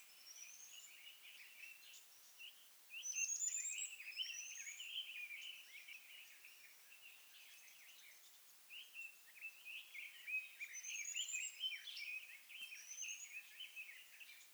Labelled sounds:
Short-tailed Parrotbill (Neosuthora davidiana)
- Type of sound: song
- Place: Xia Men Shi, Fu Jian Sheng, China
- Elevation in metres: 600
- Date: 2023-04-03 10:10